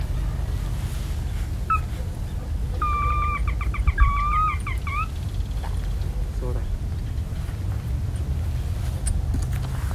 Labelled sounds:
Sora (Porzana carolina)
- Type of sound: call
- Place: Laguna de Chignahuapan (Ciénagas del Lerma). Almoloya del Río, State of Mexico, Mexico
- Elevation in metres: 2600
- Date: 2022-01-22 08:30